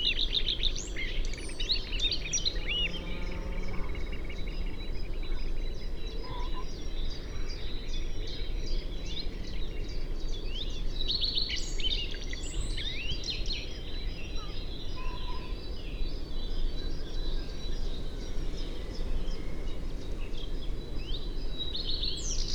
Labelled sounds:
Common Redstart (Phoenicurus phoenicurus)
- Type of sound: song